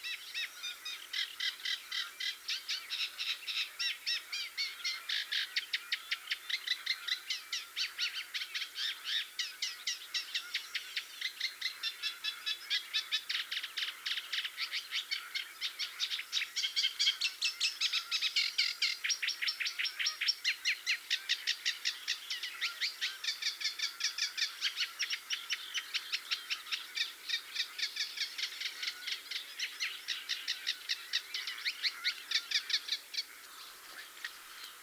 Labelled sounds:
Eurasian Reed Warbler (Acrocephalus scirpaceus)
- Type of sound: song